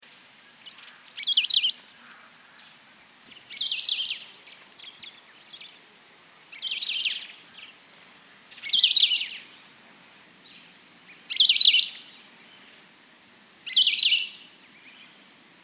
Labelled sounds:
White-throated Canary (Crithagra albogularis)
- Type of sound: call
- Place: Langebaan Country Estate, Western Cape, South Africa
- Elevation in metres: 10
- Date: 2017-07-17 10:00
- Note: Two birds feeding on berries in the garden, calling intermittently. Coastal strandveld habitat